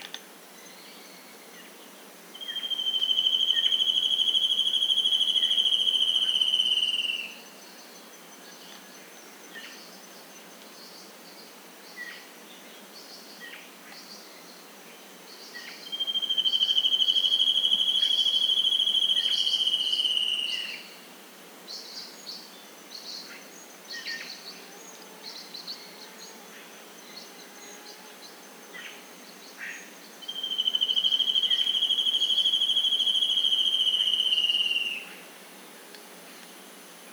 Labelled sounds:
Spot-backed Antshrike (Hypoedaleus guttatus)
- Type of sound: song